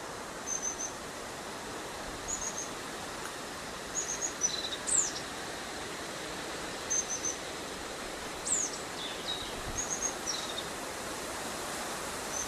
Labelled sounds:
European Crested Tit (Lophophanes cristatus)
- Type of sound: begging call